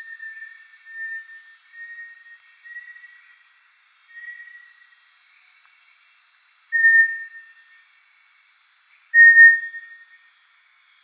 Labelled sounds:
Bartlett's Tinamou (Crypturellus bartletti)
- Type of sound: song